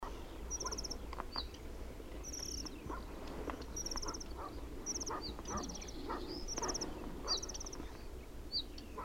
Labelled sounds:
Brown Accentor (Prunella fulvescens)
- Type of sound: call
- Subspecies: khamensis
- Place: "Alashan Hills", Haixi Mengguzuzangzuzizhizhou, Qinghai Sheng, China
- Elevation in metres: 3800
- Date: 2017-07-13 08:00
- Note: Probably call of adult near the nest